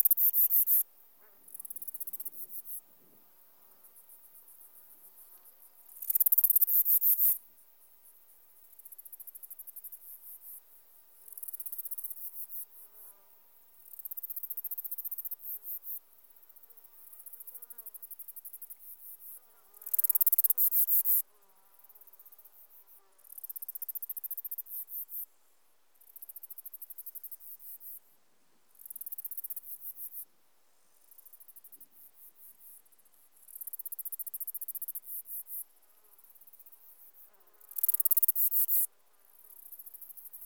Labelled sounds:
Neocallicrania selligera
- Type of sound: calling song